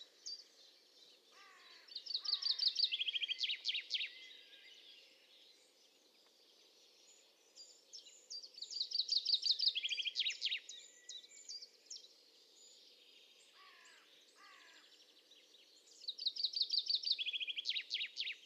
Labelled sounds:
Common Chaffinch (Fringilla coelebs)
- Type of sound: song